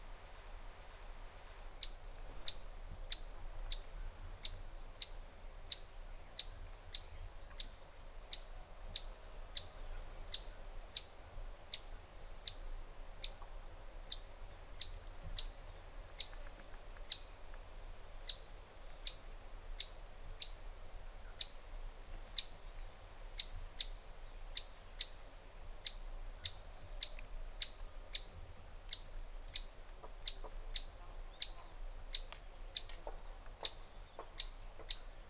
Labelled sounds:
Green Honeycreeper (Chlorophanes spiza)
- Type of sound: song
- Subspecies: axillaris
- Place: Uruçuca, Bahia, Brazil
- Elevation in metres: 150
- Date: 2023-11-05 11:26